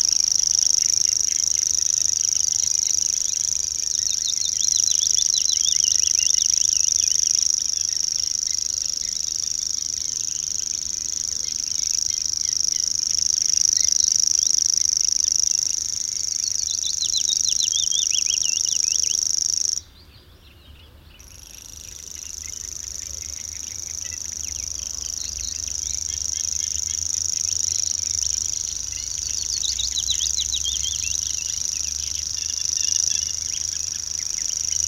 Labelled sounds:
Common Grasshopper Warbler (Locustella naevia)
- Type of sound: song